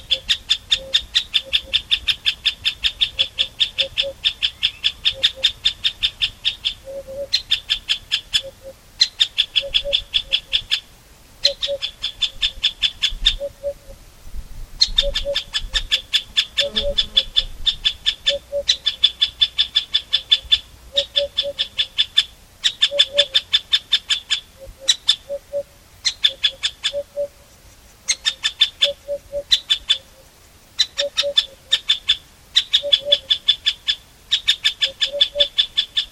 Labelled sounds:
Middle Spotted Woodpecker (Dendrocoptes medius)
- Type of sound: alarm call